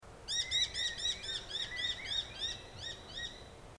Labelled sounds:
Common Kestrel (Falco tinnunculus)
- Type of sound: call
- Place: Til-Châtel, Côte-d'Or, Bourgogne-Franche-Comté, France
- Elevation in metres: 260
- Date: 2020-05-06 20:00
- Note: Je pense au Faucon hobereau ou Faucon crécerelle